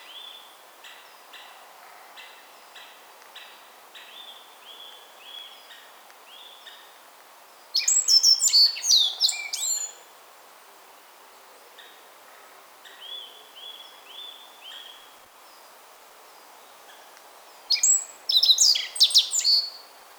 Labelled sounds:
Black-faced Bunting (Emberiza spodocephala)
- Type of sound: song
- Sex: male
- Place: Suburbs of Sapporo, Hokkaido, Japan
- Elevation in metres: 60
- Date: 2023-04-13 05:32